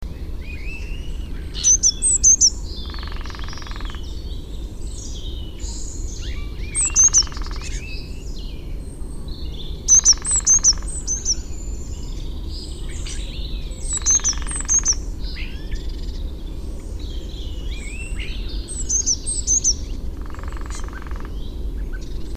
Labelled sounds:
Eurasian Blue Tit (Cyanistes caeruleus)
- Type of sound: call
- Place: F44 - LA-CHAPELLE-SUR-ERDRE, La Grimaudiere, France
- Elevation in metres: 40
- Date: 2010-03-04